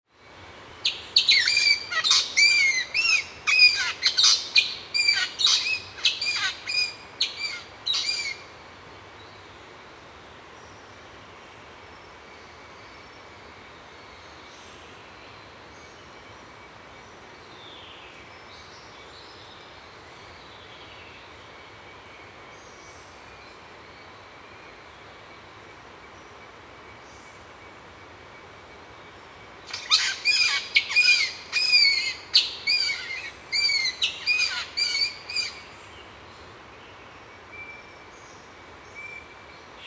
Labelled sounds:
Tooth-billed Bowerbird (Scenopoeetes dentirostris)
- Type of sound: song
- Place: Mount Hypipamee NP, Atherton Tableland Qld, Australia
- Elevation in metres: 1000
- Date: 2022-02-08 08:00